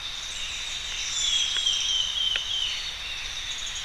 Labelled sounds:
Chestnut-crowned Becard (Pachyramphus castaneus)
- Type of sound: song
- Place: Boa Nova humid area, Bahia, Brazil
- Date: 2004-02-06 06:30
- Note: ID certainty 100%. (Archiv. tape 308 side B track 27 seq. A)